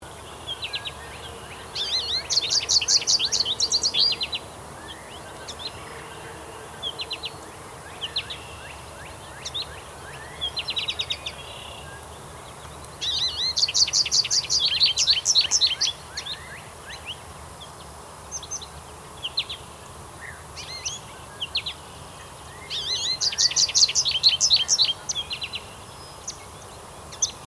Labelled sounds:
American Goldfinch (Spinus tristis)
- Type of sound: call, song
- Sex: male
- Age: adult
- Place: Tama (near Burlington), Des Moines, Iowa, United States
- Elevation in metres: 220
- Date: 2023-04-18 09:00
- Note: About 10m away on edge of deciduous woodland